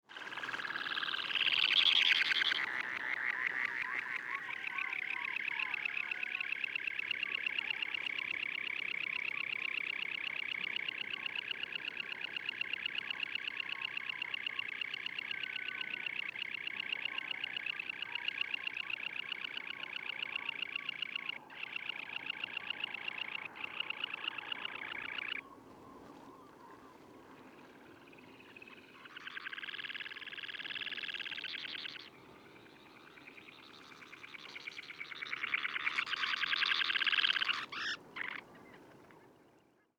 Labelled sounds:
Semipalmated Sandpiper (Calidris pusilla)
- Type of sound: song
- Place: Barrow, North Slope Borough, Alaska, United States
- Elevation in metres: 0
- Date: 2017-06-14 22:32